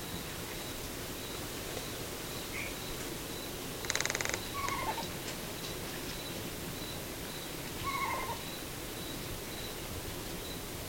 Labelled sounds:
Western Screech Owl (Megascops kennicottii)
- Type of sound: begging call